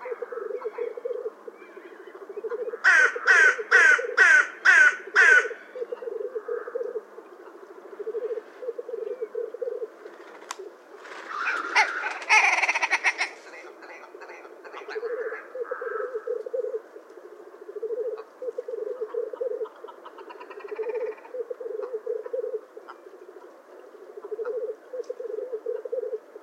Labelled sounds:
Black Grouse (Lyrurus tetrix)